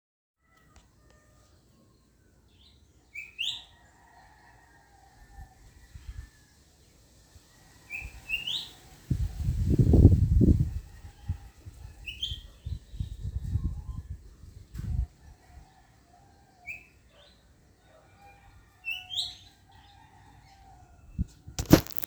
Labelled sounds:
Yellow Oriole (Icterus nigrogularis)
- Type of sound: call
- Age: adult
- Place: Usiacurí, Usiacurí, Atlántico, Colombia
- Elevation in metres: 120
- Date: 2022-01-04 06:30
- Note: Individuo vocalizando alto, perchado, expuesto en zona urbana